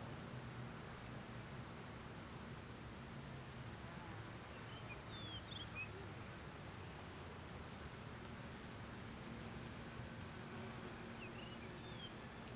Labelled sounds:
Blue Rock Thrush (Monticola solitarius)